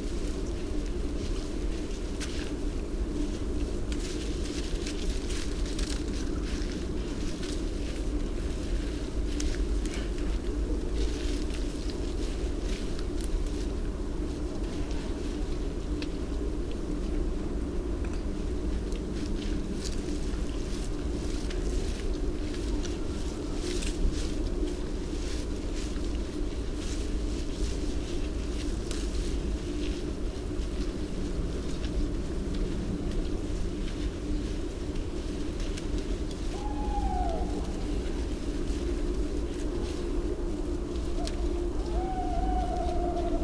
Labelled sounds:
Tawny Owl (Strix aluco)
- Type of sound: song